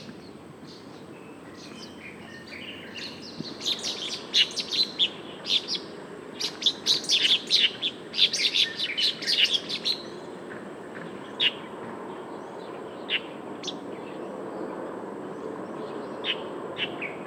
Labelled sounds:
Black Bulbul (Hypsipetes leucocephalus)
- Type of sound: song
- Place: Taiwan, Chiayi City, Taiwan Province
- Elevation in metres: 140
- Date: 2019-10-24 14:20
- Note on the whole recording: Typical song Sound Device Mixpre 3+ Telinga PRO-8 with Stereo MK2 microphone and 22" parabola